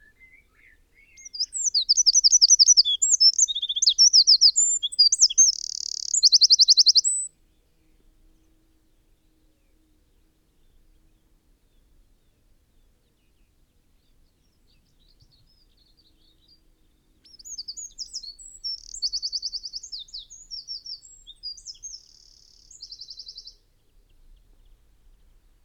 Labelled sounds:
Eurasian Wren (Troglodytes troglodytes)
- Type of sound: song